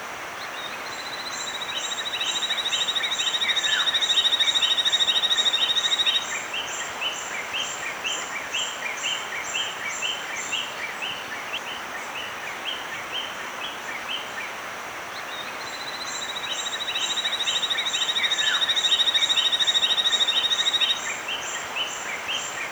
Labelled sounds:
Blue Paradise Flycatcher (Terpsiphone cyanescens)
- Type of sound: song
- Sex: male
- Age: adult
- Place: Palawan; Iwahig, Philippines
- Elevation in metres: 80
- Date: 1985-03-31 07:20
- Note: One male high up in trees at edge of secondary forest near Balsahan Pool